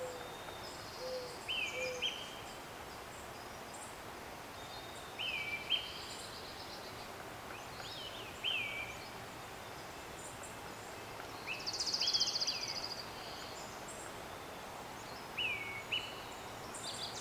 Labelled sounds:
Olive-sided Flycatcher (Contopus cooperi)
- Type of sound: call